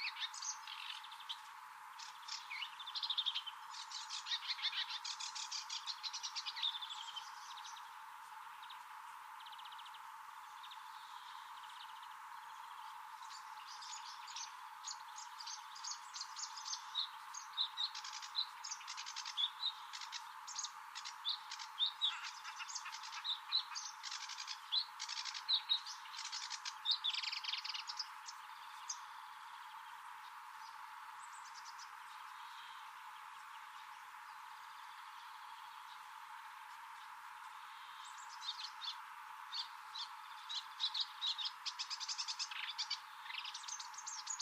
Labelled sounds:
Sedge Warbler (Acrocephalus schoenobaenus)
- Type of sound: song